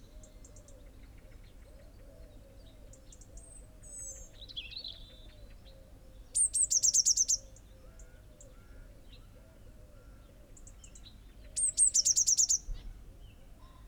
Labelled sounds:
Eurasian Blue Tit (Cyanistes caeruleus)